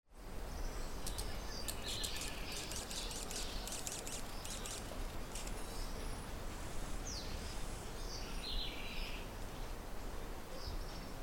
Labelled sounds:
Blue-tailed Emerald (Chlorostilbon mellisugus)
- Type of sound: call, song
- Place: Casa Upano, Macas, Morona-Santiago, Ecuador
- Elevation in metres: 980
- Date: 2012-07-06 08:35
- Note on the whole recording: Filtered in an attempt to mitigate background noise. Song from a male in garden habitat. Soft foraging calls audible starting at 36sec